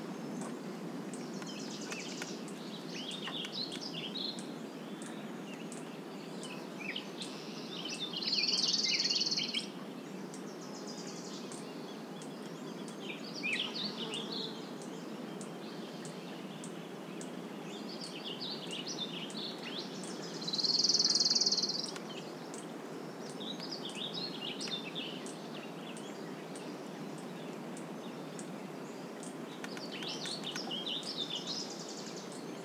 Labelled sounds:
Black-headed Grosbeak (Pheucticus melanocephalus)
- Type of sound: song